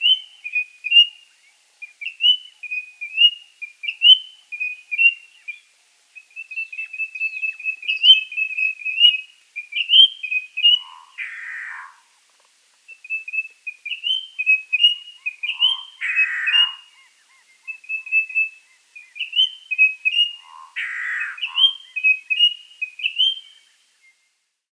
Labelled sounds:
White-browed Robin-Chat (Cossypha heuglini)
- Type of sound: song